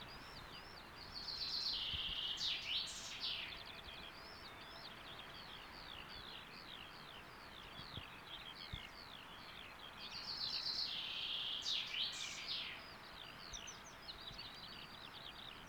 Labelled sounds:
Common Chaffinch (Fringilla coelebs)
- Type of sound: song
- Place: Gedser, Gedser bird observatory and ringing station (GFU), Denmark
- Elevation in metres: 8
- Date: 2010-05-13 07:14